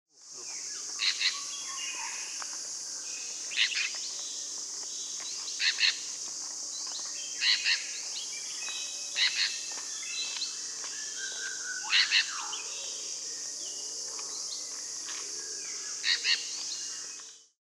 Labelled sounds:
Andaman Treepie (Dendrocitta bayleii)
- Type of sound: call
- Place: Mount Harriet NP, South Andaman County, Andaman and Nicobar Islands, India
- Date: 2017-04-23 6:30